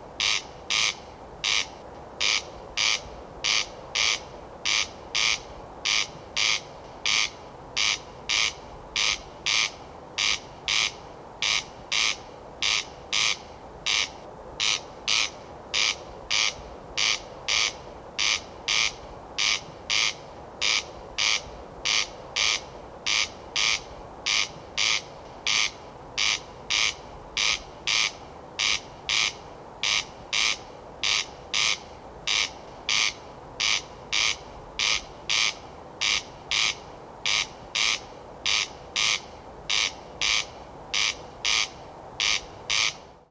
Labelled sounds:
Corn Crake (Crex crex)
- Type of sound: song